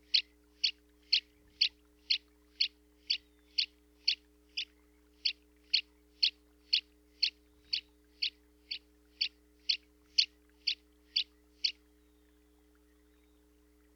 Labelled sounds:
Jalca Tapaculo (Scytalopus frankeae)
- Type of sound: song